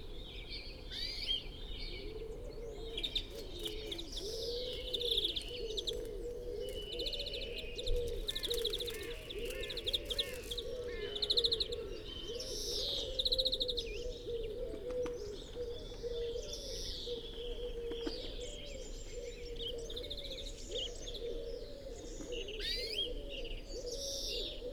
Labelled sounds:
European Greenfinch (Chloris chloris)
- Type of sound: call